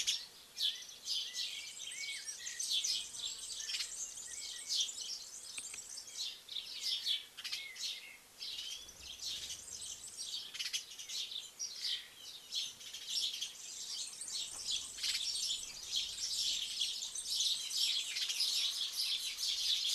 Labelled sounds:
House Sparrow (Passer domesticus)